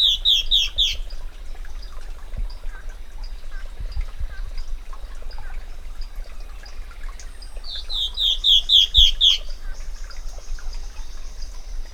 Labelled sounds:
Star-throated Antwren (Rhopias gularis)
- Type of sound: song